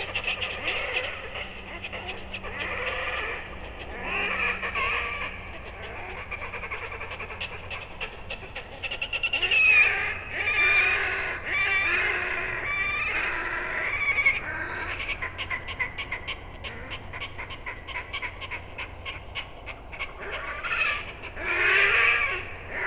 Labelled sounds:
Red-necked Grebe (Podiceps grisegena)
- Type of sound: song